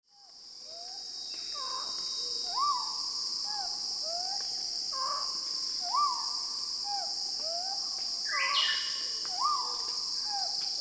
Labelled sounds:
New Guinea Friarbird (Philemon novaeguineae)
- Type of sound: song
- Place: Waigeo, Raja Ampat Islands, West Papua, Indonesia
- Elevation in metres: 750
- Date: 2014-12-27 08:06